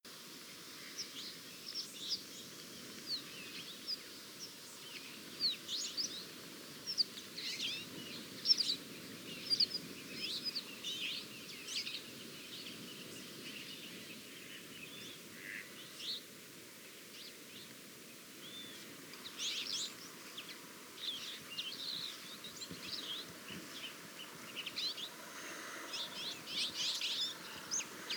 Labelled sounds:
Twite (Linaria flavirostris)
- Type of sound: call, flight call
- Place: De Cocksdorp, Texel, North Holland, Netherlands
- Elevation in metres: 0
- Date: 2016-11-13 10:13